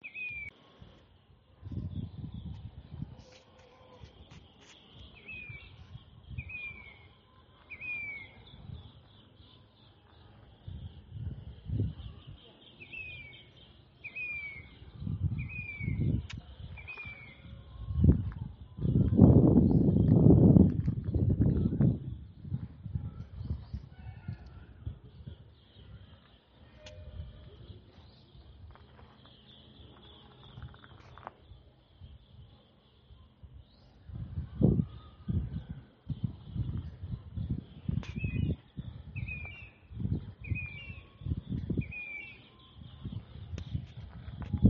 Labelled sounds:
Grey-bellied Cuckoo (Cacomantis passerinus)
- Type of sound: call
- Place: Secunderabad, Hyderabad, Telangana, India
- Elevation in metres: 550
- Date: 2019-08-03 18:00
- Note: Single grey-bellied cockoo heard several times